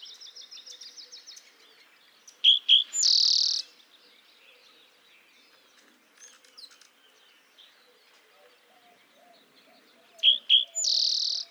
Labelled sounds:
Spotted Towhee (Pipilo maculatus)
- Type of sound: song